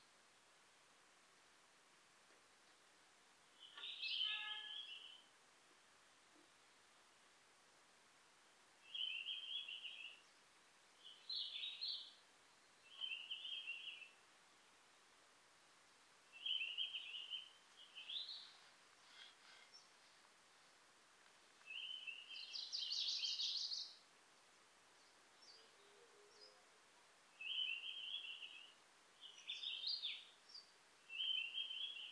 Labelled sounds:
White-browed Bush Robin (Tarsiger indicus)
- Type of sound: song